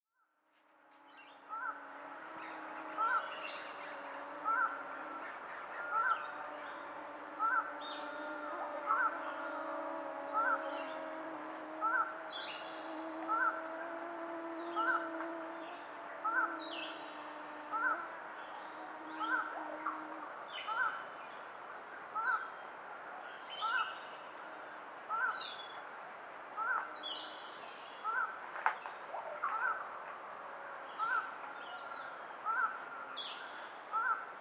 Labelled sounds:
Highland Tinamou (Nothocercus bonapartei)
- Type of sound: song
- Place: Finca La Garantía, Vereda Brisas del Tonce, Chameza, Casanare, Colombia
- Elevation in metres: 1800
- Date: 2015-04-08 09:50